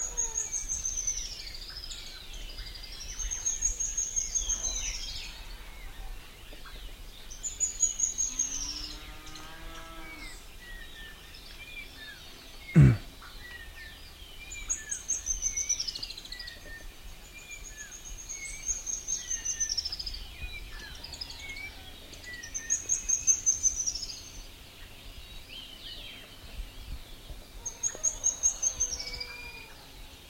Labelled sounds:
Ash-browed Spinetail (Cranioleuca curtata)
- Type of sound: song
- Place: Tena, Laguna de pedro palo, Cundinamarca, Colombia
- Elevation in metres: 2000
- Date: 2005-08-21 5:45
- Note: Bandada de al menos 4